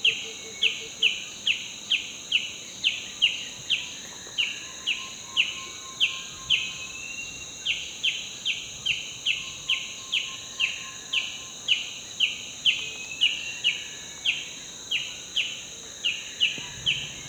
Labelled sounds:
Yellow-whiskered Greenbul (Eurillas latirostris)
- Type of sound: call